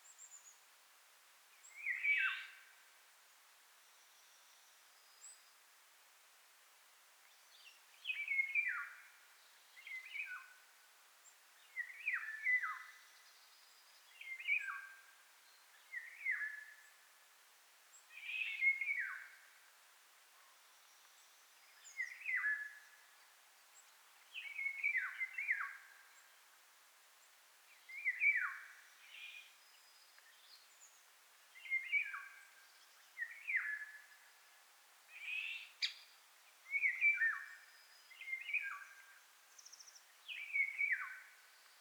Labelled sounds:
Eurasian Golden Oriole (Oriolus oriolus)